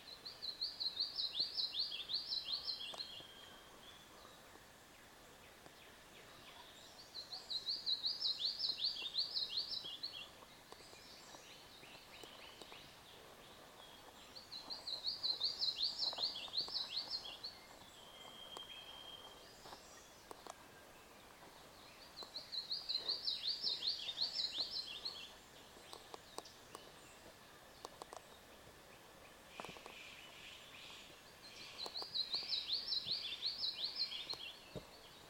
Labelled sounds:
Large Scrubwren (Sericornis nouhuysi)
- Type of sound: call